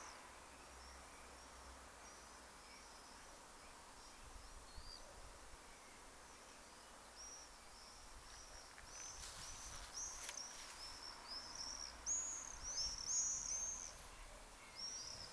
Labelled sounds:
Common Swift (Apus apus)